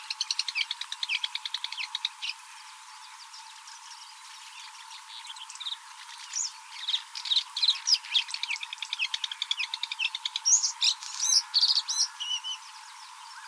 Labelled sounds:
Bluethroat (Luscinia svecica)
- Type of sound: song